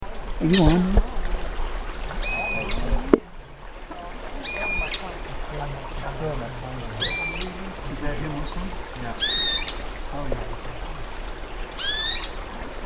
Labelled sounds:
Eared Quetzal (Euptilotis neoxenus)
- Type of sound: alarm call, call
- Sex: male
- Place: San Simon, Cochise County, Arizona, United States
- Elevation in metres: 1700
- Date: 2020-06-15 18:30
- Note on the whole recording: This is an immature male which has been seen in the canyon for a handfull of days drawing large crowds to see it. It was photographed at 10 am in a completely different canyon 11 miles car travel (maybe less for the direct flight). The bird is reported as being fairly vocal as I got to witness. It was near dusk and the bird flew in quite vocal to it's seemingly popular roost. I was a good 150 feet away from the bird that was across the canyon in mid canopy level. Habitat is riparian canyon with sycamores in pine oak woodland canyon setting. The audio was not altered